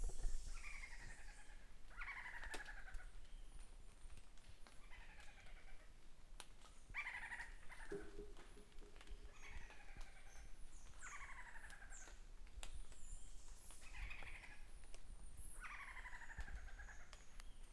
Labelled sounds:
Golden-headed Quetzal (Pharomachrus auriceps)
- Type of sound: call
- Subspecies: auriceps
- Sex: female, male
- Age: adult
- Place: Reserva Intillacta, Ecuador
- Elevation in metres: 1800
- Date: 2016-11-18 08:30